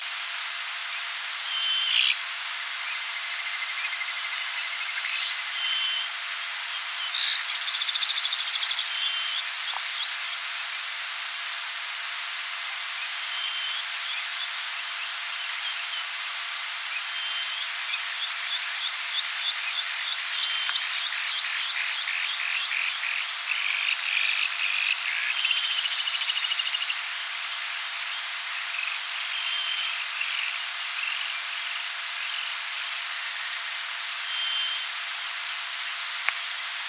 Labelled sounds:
Broad-billed Sandpiper (Calidris falcinellus)
- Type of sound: flight call, song
- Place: Kautokeino, Finnmark, Norway
- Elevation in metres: 320
- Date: 2015-06-20 03:30
- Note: Longtime recording with Zoom H4n and selfmade PIP-microphone left overnight in the marsh. During the 8 hour period of recording one single songburst recorded!